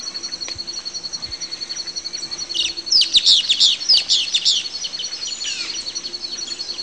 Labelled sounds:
Social Flycatcher (Myiozetetes similis)
- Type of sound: call
- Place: Felipe Carillo, Quintana Roo, Mexico
- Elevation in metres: 0
- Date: 1998-11-18 09:00
- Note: ID certainty 100%. (Archiv. tape 70 side A track 35 seq. A)